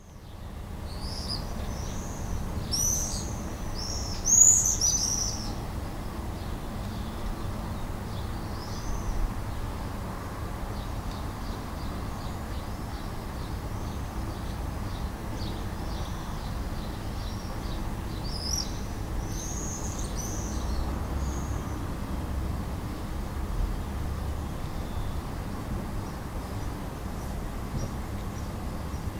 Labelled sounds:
Common Swift (Apus apus)
- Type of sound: call
- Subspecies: apus
- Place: Farges, Ain, France
- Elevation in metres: 500
- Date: 2013-07-13 08:30